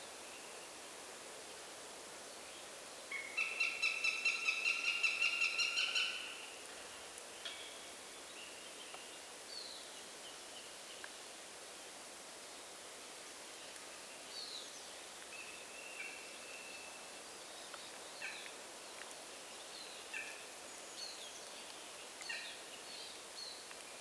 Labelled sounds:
Northern Goshawk (Accipiter gentilis)
- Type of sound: song